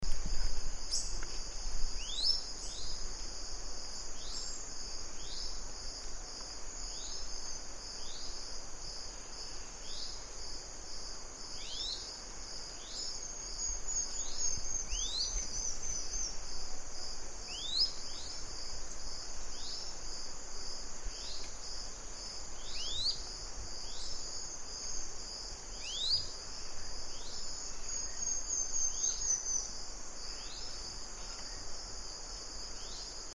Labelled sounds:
Blue-crowned Manakin (Lepidothrix coronata)
- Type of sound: call
- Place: Peru Manu Learning Center, Madre de Dios, Peru
- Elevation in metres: 500
- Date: 2011-06-22 08:27